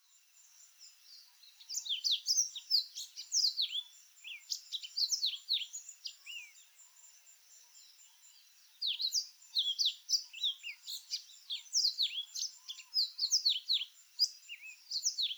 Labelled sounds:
Yellow-fronted Canary (Crithagra mozambica)
- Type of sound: song
- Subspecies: tando
- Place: Mbuela, Kisantu, Bas-Congo, Congo (Democratic Republic)
- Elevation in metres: 550
- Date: 2017-03-26 06:30
- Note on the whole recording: Same bird as XC361677